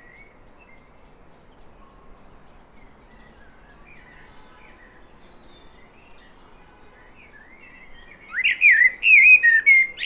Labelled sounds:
Common Blackbird (Turdus merula)
- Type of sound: song